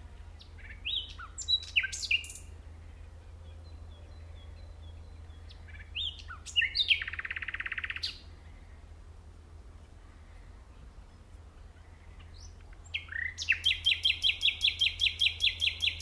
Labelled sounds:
Common Nightingale (Luscinia megarhynchos)
- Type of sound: song